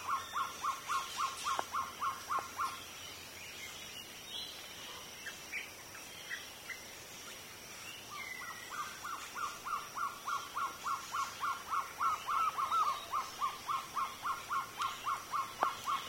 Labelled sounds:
Gartered Trogon (Trogon caligatus)
- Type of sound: song